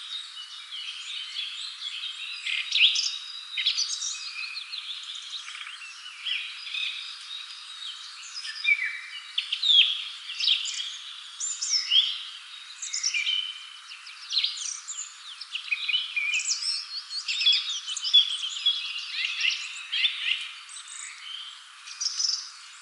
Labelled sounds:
Song Thrush (Turdus philomelos)
- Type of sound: song